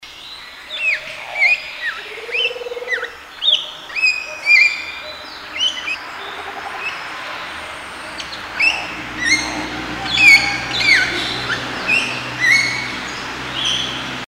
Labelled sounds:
Greater Vasa Parrot (Coracopsis vasa)
- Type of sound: call
- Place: Ankarafantsika National Park, Mahajanga Province, Madagascar
- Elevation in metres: 180
- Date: 2013-12-04 09:30